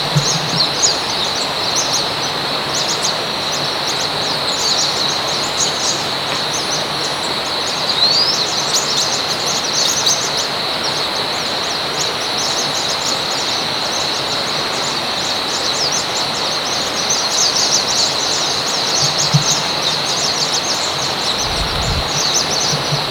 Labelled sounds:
Everett's White-eye (Zosterops everetti)
- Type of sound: call
- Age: adult
- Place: Kinta District (near Ipoh), Negeri Perak, Malaysia
- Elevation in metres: 180
- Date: 2019-12-12 08:00
- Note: Calls made by the Everett's White-eye (Z. e. tahanensis) at a fruiting Macaranga bancana. As there is a flock of 40-50 actively feeding, they call out almost constantly, in large numbers. I am not able to edit out the rushing stream that is nearby. The sonogram (ignore basal stream noise) shows the sharp spikes/peaks of these contact calls